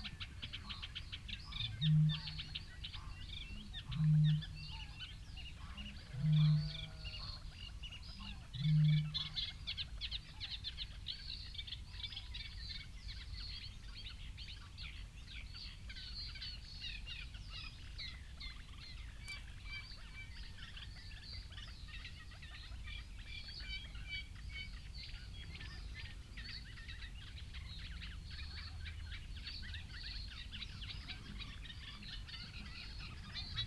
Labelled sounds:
Eurasian Bittern (Botaurus stellaris)
- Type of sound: song